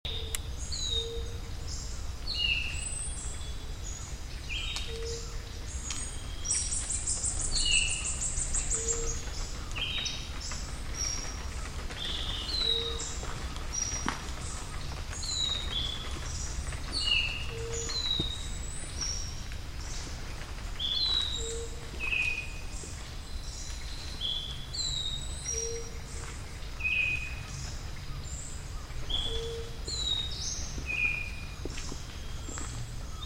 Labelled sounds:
Lined Quail-Dove (Zentrygon linearis)
- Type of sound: song
- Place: El Dorado Lodge, Santa Marta, Magdalena, Colombia
- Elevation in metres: 1900
- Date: 2016-04-04 17:00